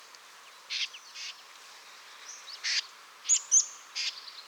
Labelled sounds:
Common Snipe (Gallinago gallinago)
- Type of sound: flight call
- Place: Biscarrosse, Landes, Nouvelle-Aquitaine, France
- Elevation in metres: 20
- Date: 2019-10-27 08:00